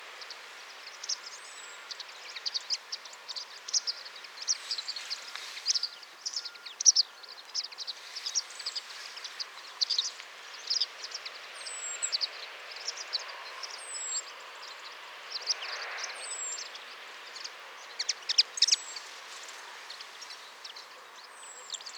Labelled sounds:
White Wagtail (Motacilla alba)
- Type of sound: call, flight call, raspy call
- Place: Lège-Cap-Ferret, Gironde, Nouvelle-Aquitaine, France
- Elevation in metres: 10
- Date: 2019-10-21 09:00